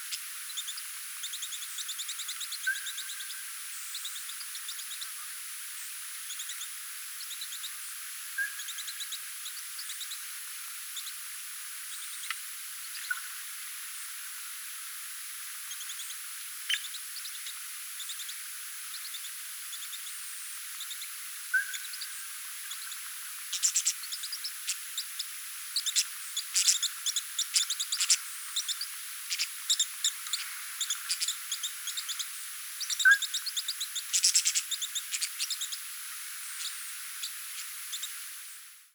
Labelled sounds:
Plain-mantled Tit-Spinetail (Leptasthenura aegithaloides)